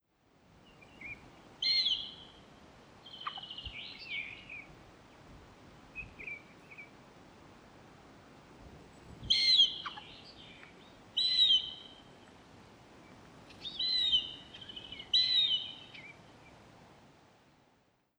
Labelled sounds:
Western Marsh Harrier (Circus aeruginosus)
- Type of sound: begging call, call, song
- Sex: female, male
- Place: Skärjavan, Rönnholm, Nordmaling Municipality, Västerbottens län, Sweden
- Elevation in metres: 10
- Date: 2021-04-27 06:00
- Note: Presumably the male flying in with prey to the begging female. Unattended recording